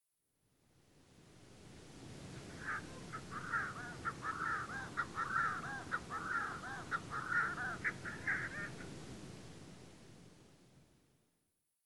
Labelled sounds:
Manx Shearwater (Puffinus puffinus)
- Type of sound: nocturnal flight call
- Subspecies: puffinus
- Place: Derrynafinnia, County Cork, Ireland
- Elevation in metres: 0
- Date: 2022-04-27 23:01